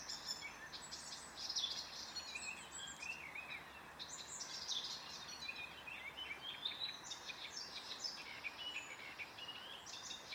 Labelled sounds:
Icterine Warbler (Hippolais icterina)
- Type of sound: song